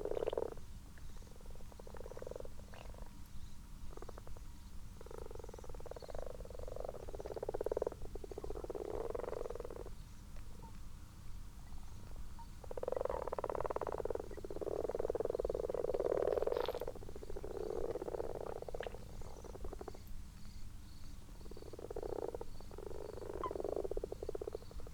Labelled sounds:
Common Frog (Rana temporaria)
- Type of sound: advertisement call